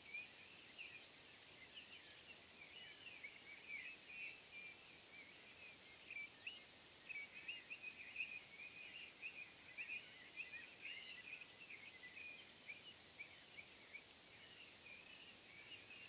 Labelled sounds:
Common Grasshopper Warbler (Locustella naevia)
- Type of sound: song